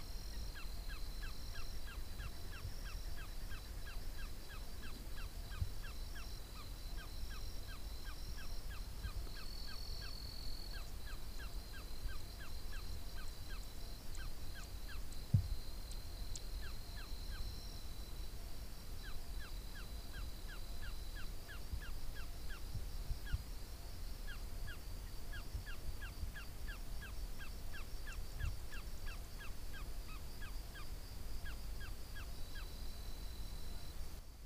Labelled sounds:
Madagascar Flufftail (Sarothrura insularis)
- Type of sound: song